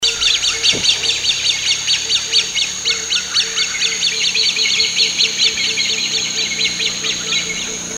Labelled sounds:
African Pied Hornbill (Lophoceros fasciatus)
- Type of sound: song
- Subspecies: fasciatus
- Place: Campo Ma'an Reserve, Cameroon
- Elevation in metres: 100
- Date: 2012-03-26
- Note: Several were seen here